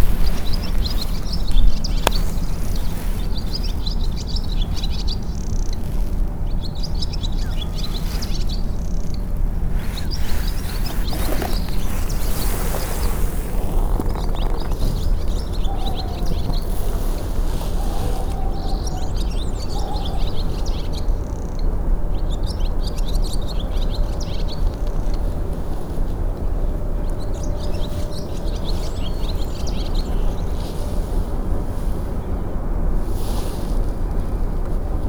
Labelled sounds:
Barn Swallow (Hirundo rustica)
- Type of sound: song